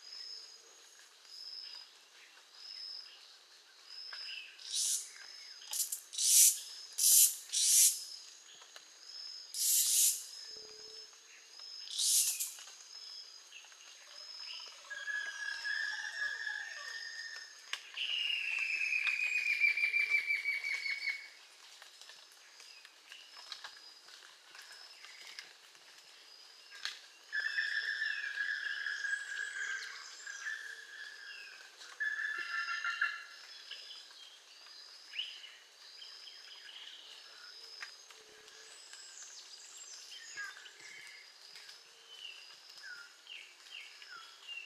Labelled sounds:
Straight-billed Woodcreeper (Dendroplex picus)